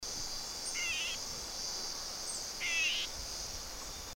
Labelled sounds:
Golden-headed Cisticola (Cisticola exilis)
- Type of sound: call
- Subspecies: polionotus
- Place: New Ireland, Bismarck Archipelago, Papua New Guinea
- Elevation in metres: 700
- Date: 2008-09-07 11:00